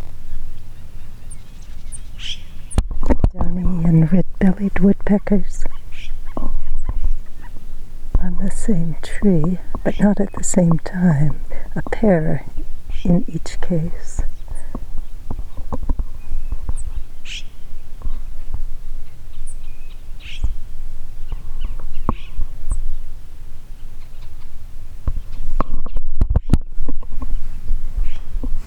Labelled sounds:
Florida Scrub Jay (Aphelocoma coerulescens)
- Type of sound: call